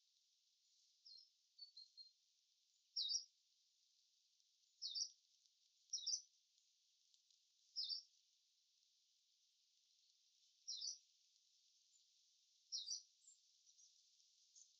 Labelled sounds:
Hume's Leaf Warbler (Phylloscopus humei)
- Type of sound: call
- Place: Borken, Münster, Nordrhein-Westfalen, Germany
- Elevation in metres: 40
- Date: 2020-12-21 12:30